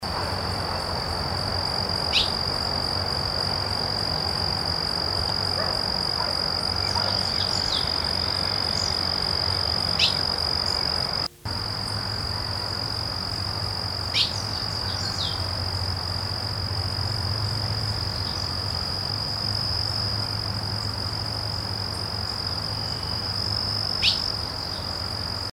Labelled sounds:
Ultramarine Grosbeak (Cyanoloxia brissonii)
- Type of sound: call
- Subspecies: argentina
- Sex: male
- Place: Salta: Vaqueros, 12 km N Salta, Argentina
- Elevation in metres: 1260
- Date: 2009-03-24
- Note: Tape ref. A 262-267, 269-275